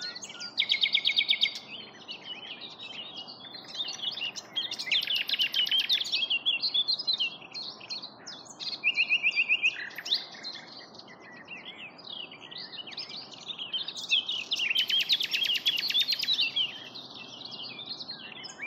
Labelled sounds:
Common Nightingale (Luscinia megarhynchos)
- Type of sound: song